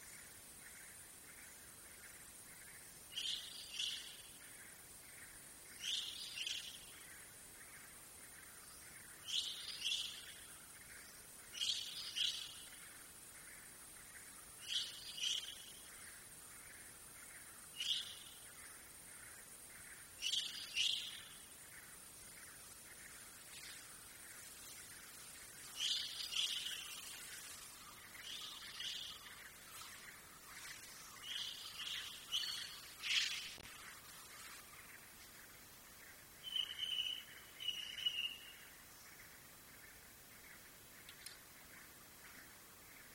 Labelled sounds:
Indochinese Green Magpie (Cissa hypoleuca)